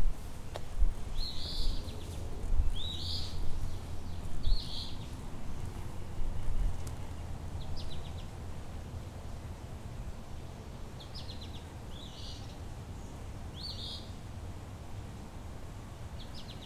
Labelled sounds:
Eastern Phoebe (Sayornis phoebe)